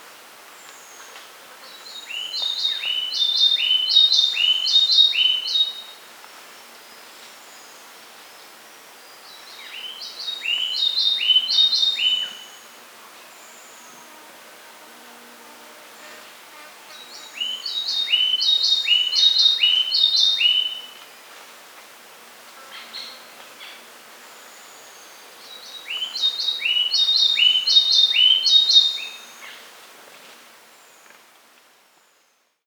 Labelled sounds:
Yellow-cheeked Tit (Machlolophus spilonotus)
- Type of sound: song